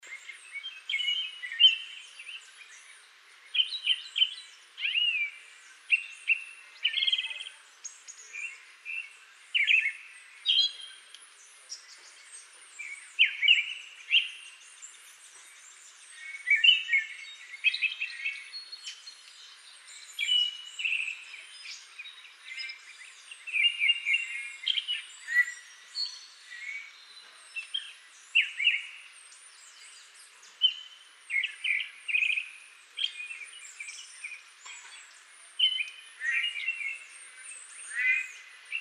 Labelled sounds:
Black Thrush (Turdus infuscatus)
- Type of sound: song
- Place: Campamento El Triunfo, Chiapas, Mexico
- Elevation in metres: 1900
- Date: 2015-03-23 06:26
- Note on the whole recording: 2nd recording of this individual; pairs with XC334985